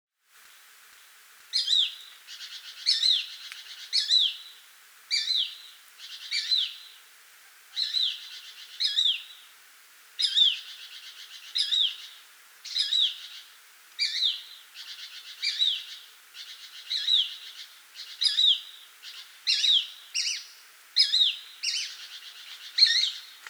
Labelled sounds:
Shikra (Accipiter badius)
- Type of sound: call
- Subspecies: cenchroides
- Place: Zhelturanga, Taukum Desert, Kazakhstan
- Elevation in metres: 370
- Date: 2013-07-22 18:00
- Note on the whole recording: Adult female, other ind